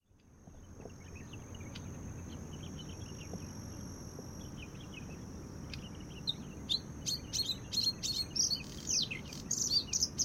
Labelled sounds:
Bluethroat (Luscinia svecica)
- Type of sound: song
- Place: Lulu Island, Abu Dhabi, United Arab Emirates
- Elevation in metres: 0
- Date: 2017-03-03 08:30
- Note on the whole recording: Male bird giving spring song from low tree by reedbed. Flying round in response to playback and singing more strongly